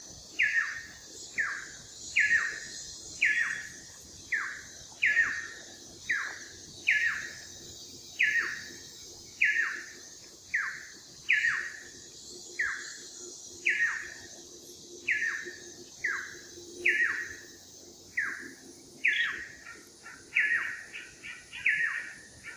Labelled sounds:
Rosy Thrush-tanager (Rhodinocichla rosea)
- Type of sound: song
- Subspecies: eximia
- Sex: male
- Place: Metropolitan Natural Park, Panama City, Panama
- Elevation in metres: 100
- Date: 2013-09-09 10:24
- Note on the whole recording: Adult male singing from an exposed perch in forested habitat. Partly cloudy, no precipitation (rain about 1 hour earlier). Edits include amplify and noise removal (to reduce loud insect chorus). Recording made with Olympus LS-10, edited in Audacity 2.0.3